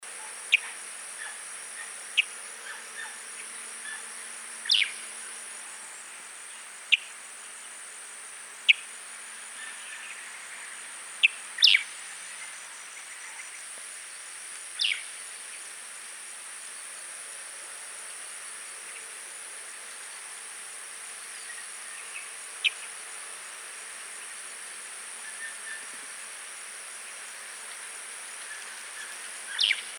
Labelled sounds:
Tawny Grassbird (Cincloramphus timoriensis)
- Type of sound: call
- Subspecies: crex
- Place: New Bataan, Compostela Valley, Davao Region, Philippines
- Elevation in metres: 1100
- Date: 2020-02-11 13:18